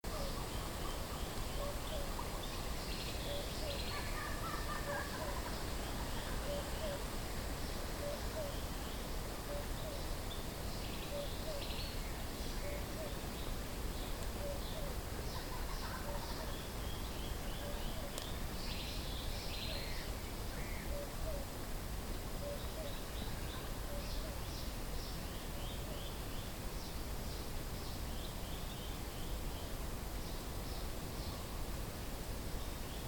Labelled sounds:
Western Square-tailed Drongo (Dicrurus occidentalis)
- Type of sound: call
- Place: Mognori, West Gonja, Northern Region, Ghana
- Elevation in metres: 140
- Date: 2022-04-05 10:30